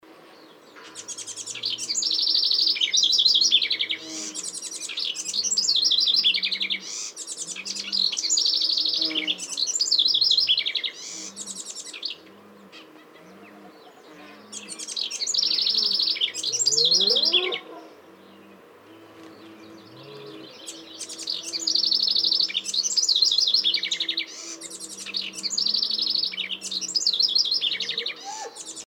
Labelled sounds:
House Wren (Troglodytes aedon)
- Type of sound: song
- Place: Cottonwood Ranch, Elko County, Nevada, United States
- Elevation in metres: 1800
- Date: 2019-06-12 09:51